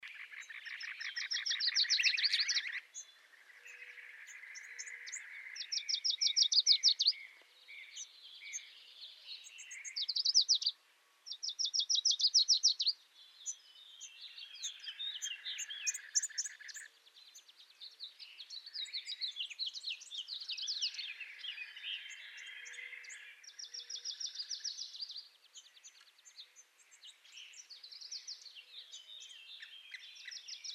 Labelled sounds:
Lucy's Warbler (Leiothlypis luciae)
- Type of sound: call, dawn song
- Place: Portal, Arizona, United States
- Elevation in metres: 1400
- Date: 2015-05-19 05:12
- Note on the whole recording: singing from 1m in 2m mesquites; dawn song; still before sunrise